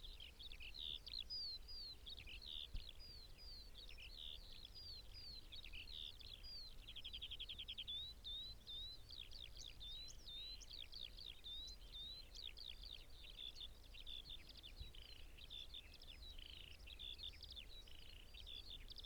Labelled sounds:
Eurasian Skylark (Alauda arvensis)
- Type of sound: song